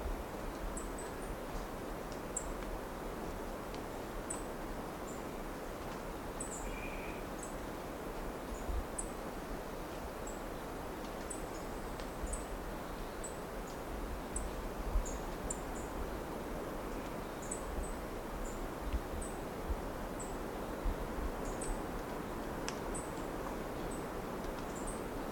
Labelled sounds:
Common Bush Tanager (Chlorospingus flavopectus)